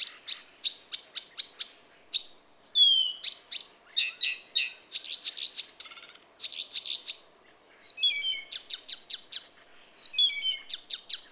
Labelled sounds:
Blyth's Reed Warbler (Acrocephalus dumetorum)